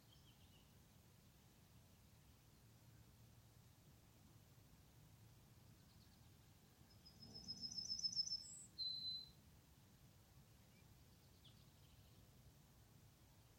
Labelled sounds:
Yellowhammer (Emberiza citrinella)
- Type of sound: song